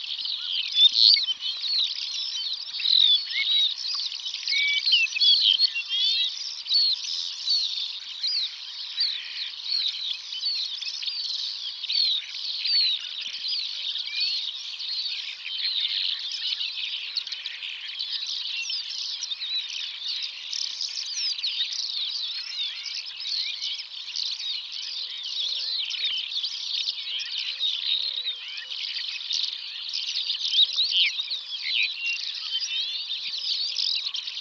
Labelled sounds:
Dupont's Lark (Chersophilus duponti)
- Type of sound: song
- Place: Campo de Belchite (near Codo), Zaragoza, Aragon, Spain
- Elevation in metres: 260
- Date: 2022-05-18 06:00